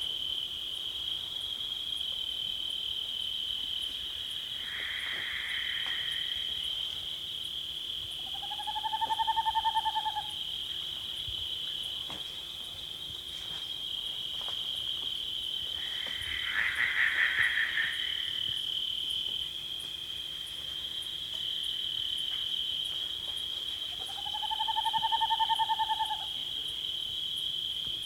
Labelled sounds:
'Santa Marta' Screech-Owl (Megascops sp)
- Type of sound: song